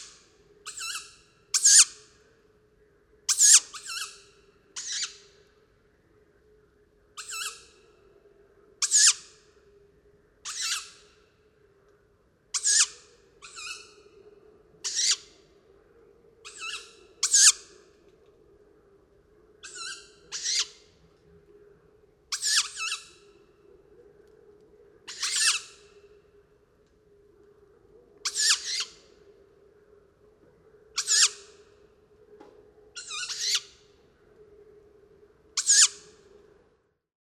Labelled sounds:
Tawny Owl (Strix aluco)
- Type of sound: begging call